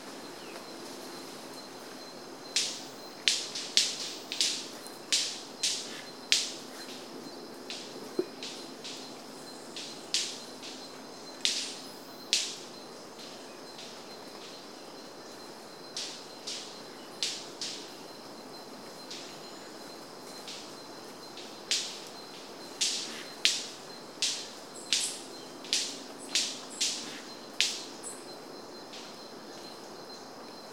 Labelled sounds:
White-collared Manakin (Manacus candei)
- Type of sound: mechanical sounds
- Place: Parc national Volcan Arenal, La Fortuna, San Carlos, Provincia de Alajuela, Costa Rica
- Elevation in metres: 600
- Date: 2019-07-16 10:30
- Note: Four to five different males at a lek, in an area of comparatively open understorey along a narrow quebrada with fairly abundant palms